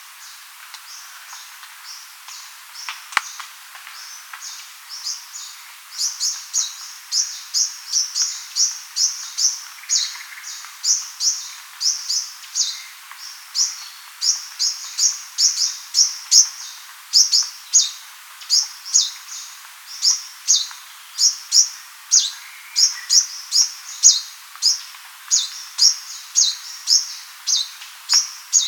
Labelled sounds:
White-tailed Crested Flycatcher (Elminia albonotata)
- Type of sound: call
- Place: Dibililo camp, Mafwemiro forest, Mpwapwa, Dodoma Region, Tanzania
- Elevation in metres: 1972
- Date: 2019-06-23 06:57